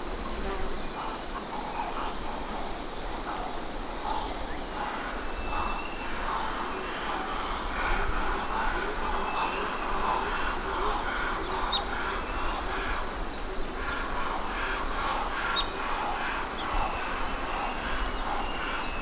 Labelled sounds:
Buff-headed Coucal (Centropus milo)